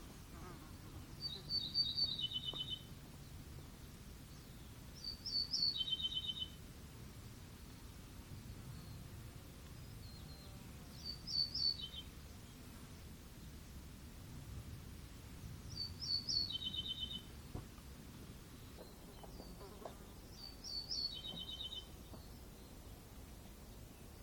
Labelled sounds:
Ortolan Bunting (Emberiza hortulana)
- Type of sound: song
- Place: Altmarkkreis Salzwedel (near Gardelegen), Sachsen-Anhalt, Germany
- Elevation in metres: 60
- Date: 2021-06-05 12:05